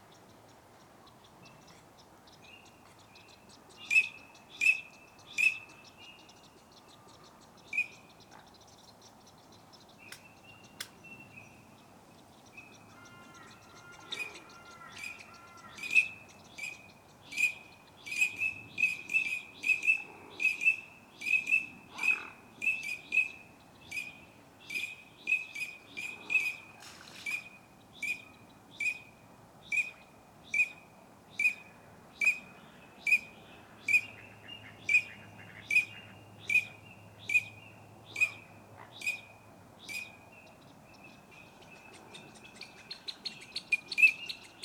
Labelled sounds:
Eurasian Teal (Anas crecca)
- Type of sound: call